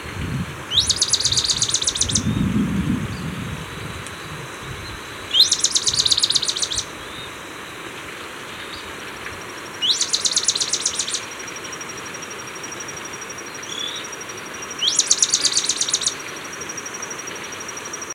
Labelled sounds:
Bran-colored Flycatcher (Myiophobus fasciatus)